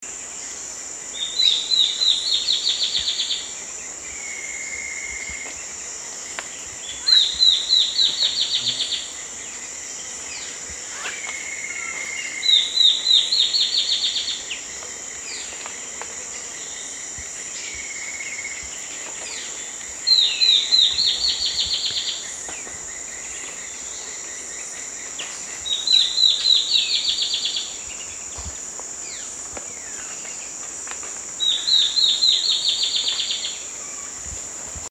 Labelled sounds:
Dot-winged Antwren (Microrhopias quixensis)
- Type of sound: song
- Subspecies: intercedens
- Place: Rio Javarí, AM. Reserva Natural Palmarí, Brazil
- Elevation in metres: 80
- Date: 2020-09-23 07:00